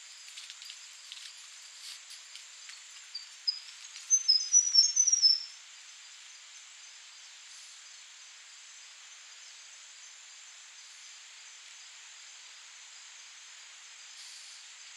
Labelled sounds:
Grey Fantail (Rhipidura albiscapa)
- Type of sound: song